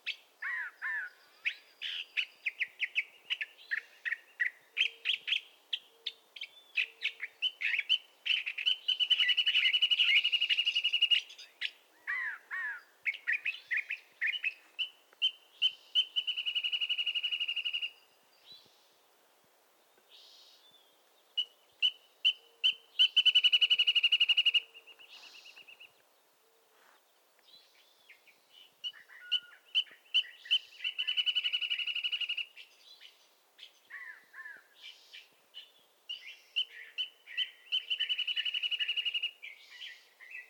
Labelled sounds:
California Thrasher (Toxostoma redivivum)
- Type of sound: song